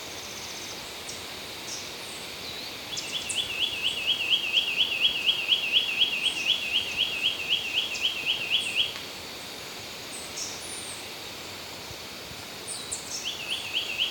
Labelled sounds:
Olivaceous Greenlet (Hylophilus olivaceus)
- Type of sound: song
- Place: Affluentes, Peru
- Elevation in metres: 1500
- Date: 2013-08-07 12:00